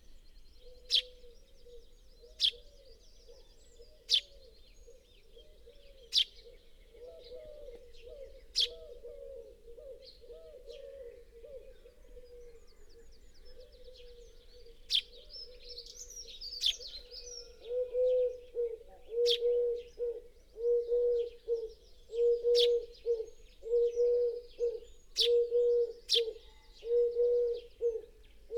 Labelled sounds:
Eurasian Tree Sparrow (Passer montanus)
- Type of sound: call